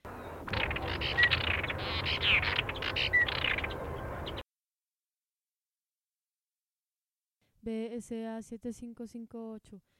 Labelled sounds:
Apolinar's Wren (Cistothorus apolinari)
- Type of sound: song
- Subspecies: apolinari
- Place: Humedal de Tibanica, Bosa, Bogotá D.C., Colombia
- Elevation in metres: 2546
- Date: 2000-06-01